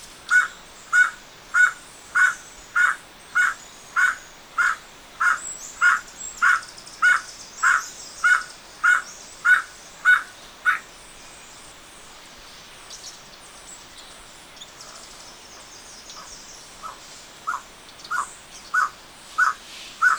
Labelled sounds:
Crimson-rumped Toucanet (Aulacorhynchus haematopygus)
- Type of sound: song